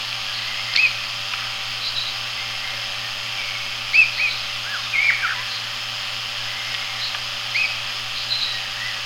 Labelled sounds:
Hooded Grosbeak (Hesperiphona abeillei)
- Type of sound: call
- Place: Tamaulipas, Rancho del Cielo, Mexico
- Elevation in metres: 1280
- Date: 1983-06-06